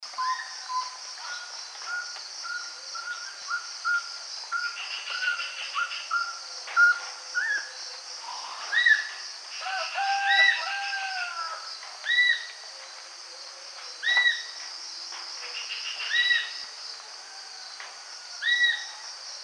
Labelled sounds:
Simeulue Scops Owl (Otus umbra)
- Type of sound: call
- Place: Teupah Selatan, Kabupaten Simeulue, Aceh, Indonesia
- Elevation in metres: 60
- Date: 2019-08-31 05:40